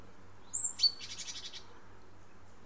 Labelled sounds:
Great Tit (Parus major)
- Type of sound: call
- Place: Miszkowice (near Bukówka), Kamienna Góra County, Lower Silesian Voivodeship, Poland
- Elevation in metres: 550
- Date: 2020-10-09 17:05